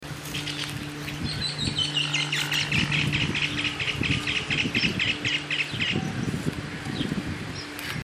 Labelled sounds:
Amazon Kingfisher (Chloroceryle amazona)
- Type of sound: flight call
- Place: Viçosa, Minas Gerais, Brazil
- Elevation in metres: 800
- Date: 2011-09-28 14:00